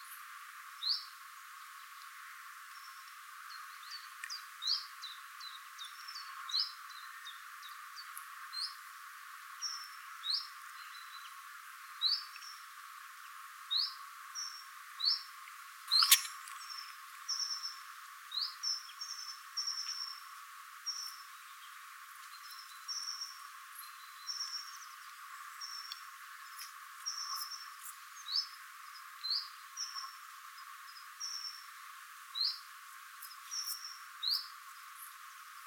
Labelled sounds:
Common Chiffchaff (Phylloscopus collybita)
- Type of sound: call